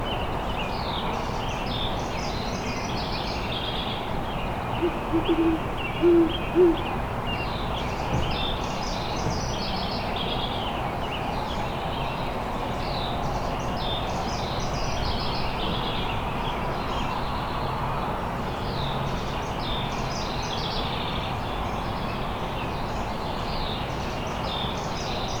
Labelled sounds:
Great Horned Owl (Bubo virginianus)
- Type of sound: call
- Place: Arvada, Jefferson County, Colorado, United States
- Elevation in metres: 1700
- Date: 2015-05-16 00:00
- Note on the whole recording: Male owl seen at entrance to cavity nest in large Cottonwood tree, female owl in nest and unseen